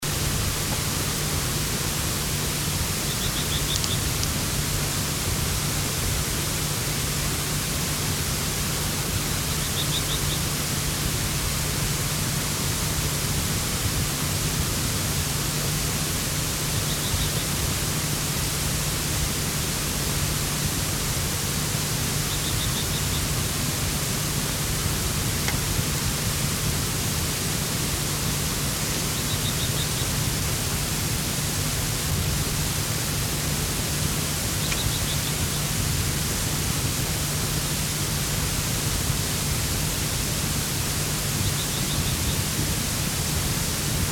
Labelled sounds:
Vilcabamba Tapaculo (Scytalopus urubambae)
- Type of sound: call, song
- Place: Cusco: Sta Teresa Valley: Río Ucumare: near Totora, Peru
- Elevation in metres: 3700
- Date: 1990-12-28
- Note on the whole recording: Gynoxys, Baccharis and Buddleia vegetation near Polylepis, and in adjacent grassland